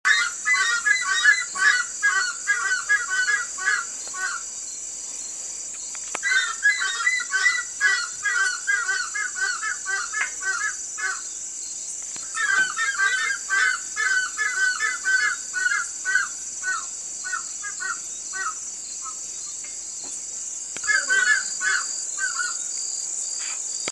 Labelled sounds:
Red-naped Ibis (Pseudibis papillosa)
- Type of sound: call
- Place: naghnath road, India
- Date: 2012-08-05